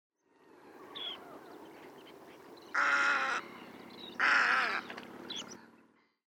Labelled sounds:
Little Egret (Egretta garzetta)
- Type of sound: call
- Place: Walsoorden, Hulst, Zeeland, Netherlands
- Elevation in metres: 0
- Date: 2020-10-09 10:15
- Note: A bird feeding on recently exposed tidal mudflat. Several birds present